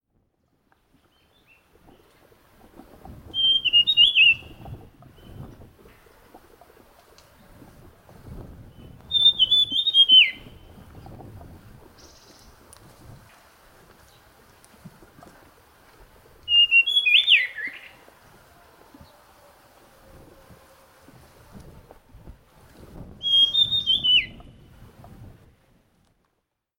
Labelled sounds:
Dusky Fulvetta (Schoeniparus brunneus)
- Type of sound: song
- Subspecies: superciliaris
- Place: Sanming Shi, Fujian Sheng, China
- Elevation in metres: 800
- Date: 2017-02-20 11:00